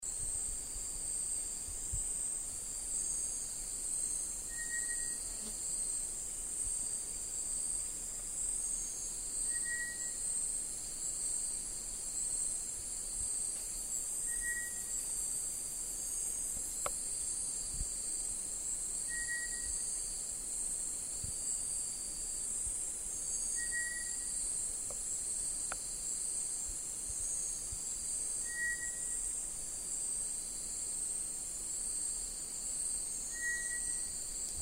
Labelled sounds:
Cinereous Tinamou (Crypturellus cinereus)
- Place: Mitu. Vaupes, Colombia
- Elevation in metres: 260
- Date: 2010-12-21 5:25